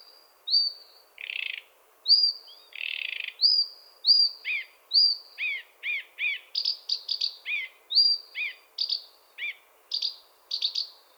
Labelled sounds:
Sedge Warbler (Acrocephalus schoenobaenus)
- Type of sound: song